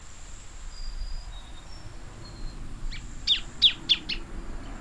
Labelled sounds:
Greater Thornbird (Phacellodomus ruber)
- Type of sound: song
- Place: Lomas de Arena, Sta Cruz 150 -, Bolivia
- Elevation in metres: 250
- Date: 1994-12-20 08:00